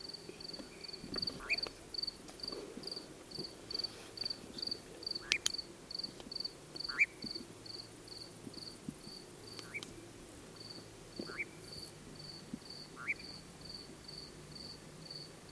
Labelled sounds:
European Nightjar (Caprimulgus europaeus)
- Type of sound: flight call, song
- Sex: male
- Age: adult
- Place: Villepail, Mayenne, Pays de la Loire, France
- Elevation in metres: 340
- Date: 2021-07-02 10:00